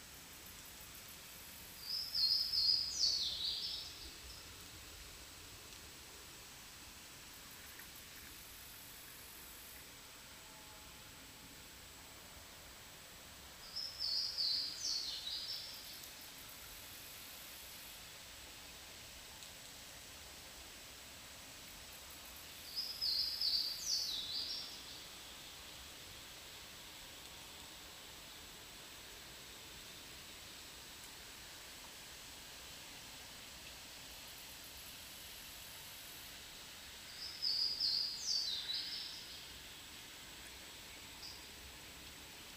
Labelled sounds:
Louisiana Waterthrush (Parkesia motacilla)